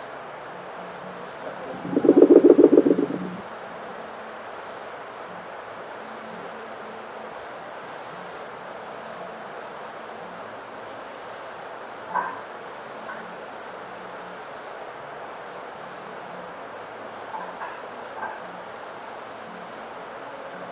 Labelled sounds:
Tawny-browed Owl (Pulsatrix koeniswaldiana)
- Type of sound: song